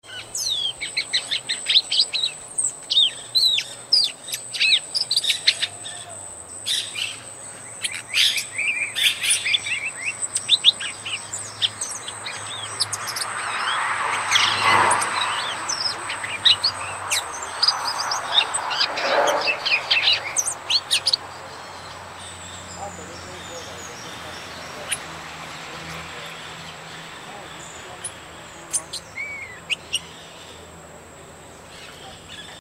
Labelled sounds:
Scarlet-rumped Tanager (Ramphocelus passerinii)
- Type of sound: song, subsong
- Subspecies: passerinii
- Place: La Tirimbina Lodge, Costa Rica
- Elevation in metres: 150
- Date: 2012-07-10
- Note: subsong? bird was less than two meters from me singing this in a bush in the entrance garden